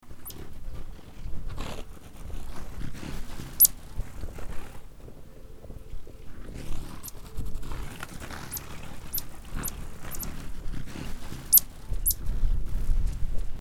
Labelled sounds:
Ecuadorian Hillstar (Oreotrochilus chimborazo)
- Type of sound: call
- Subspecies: jamesonii
- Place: Hacienda Antisana, Border of Pichincha & Napo provinces, Ecuador
- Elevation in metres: 4000
- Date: 2011-03-05 13:00
- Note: calls from a male coming to a feeder. Lots of wing noise from this individual and 2-3 females at the same feeder